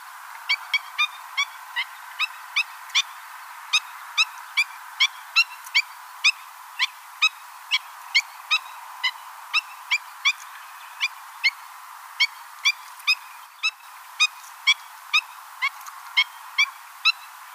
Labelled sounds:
Black-winged Stilt (Himantopus himantopus)
- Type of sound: call
- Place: France Sigean, Aude, Languedoc-Roussillon, France
- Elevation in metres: 0
- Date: 2013-06-06 16:00